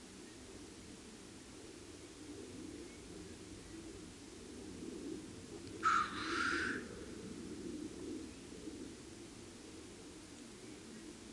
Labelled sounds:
Black Grouse (Lyrurus tetrix)
- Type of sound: song